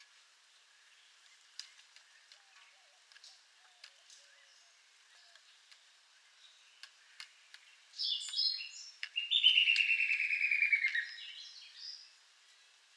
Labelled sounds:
Ivory-billed Woodcreeper (Xiphorhynchus flavigaster)
- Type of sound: song